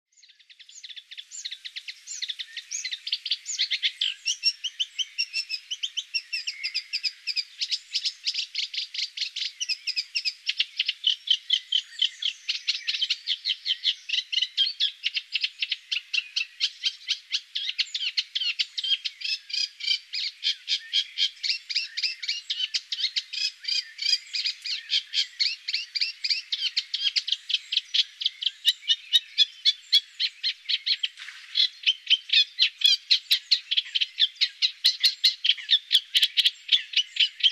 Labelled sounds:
Eurasian Reed Warbler (Acrocephalus scirpaceus)
- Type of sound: song
- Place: Berlare, East Flanders, Flemish Region, Belgium
- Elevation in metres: 0
- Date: 2012-05-23 16:30
- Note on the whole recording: Locatie: Berlare, turfputten / vijvers achter woongebied